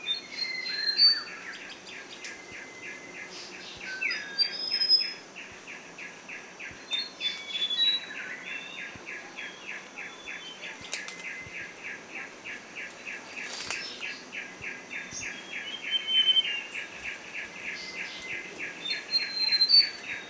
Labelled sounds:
Mountain Tailorbird (Phyllergates cucullatus)
- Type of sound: song
- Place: Tea plantation, Golaghat, Assam, India
- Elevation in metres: 80
- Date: 2017-03-10 07:00
- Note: One in bamboo gully at Diring Tea Estate, 5 km east of Kahora. Unusual low elevation